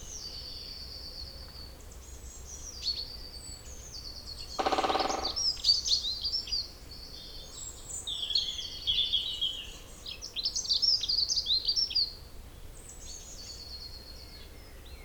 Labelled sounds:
Great Spotted Woodpecker (Dendrocopos major)